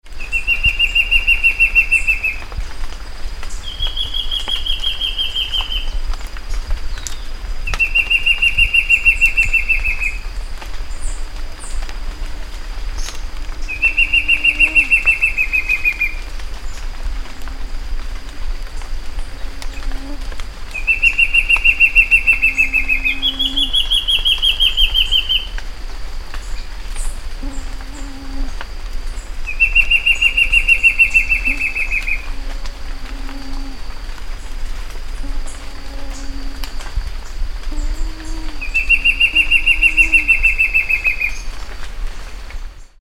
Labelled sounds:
Western Fire-eye (Pyriglena maura)
- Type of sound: song
- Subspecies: marcapatensis
- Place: Cerro Saucipata, Cusco, Peru
- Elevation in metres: 1500
- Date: 2008-05-12 10:45
- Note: pair, female higher-pitched